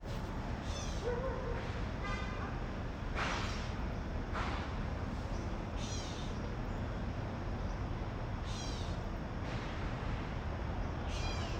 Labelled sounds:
Grey Catbird (Dumetella carolinensis)
- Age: adult
- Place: Morningside Park (near New York), New York County, New York, United States
- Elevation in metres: 20
- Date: 2022-09-21 08:00